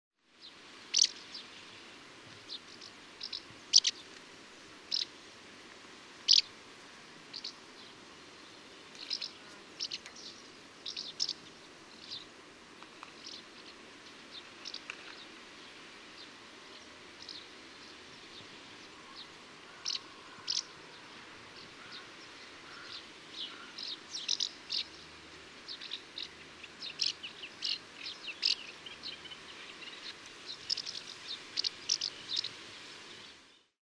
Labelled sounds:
Common House Martin (Delichon urbicum)
- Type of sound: call
- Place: Scherpenisse, Tholen, Zeeland, Netherlands
- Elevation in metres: 0
- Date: 2019-05-23 10:30
- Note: Several birds in flight